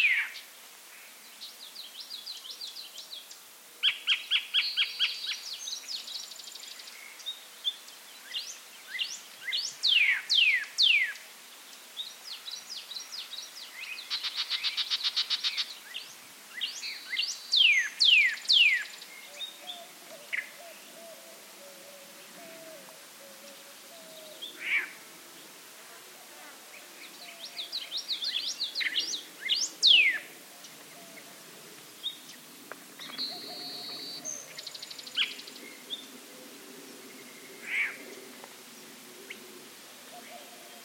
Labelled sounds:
Northern Cardinal (Cardinalis cardinalis)
- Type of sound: song